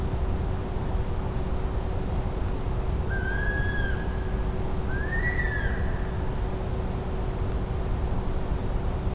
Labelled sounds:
Northern Saw-whet Owl (Aegolius acadicus)
- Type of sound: alarm call, call
- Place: Northborough, Worcester County, Massachusetts, United States
- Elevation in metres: 80
- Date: 2015-01-06 18:00
- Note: Quite a good year for NSWO here. A local patch, very calm and quiet (15 deg f). Birds using field edges lined with dense small pines. Quite an array of sounds heard this evening. This bird buzzed me twice and I was able to see it against the sky as it flew by. Bird responded to 'scream' tapes. This bird was fairly distant, unseen in a large white pine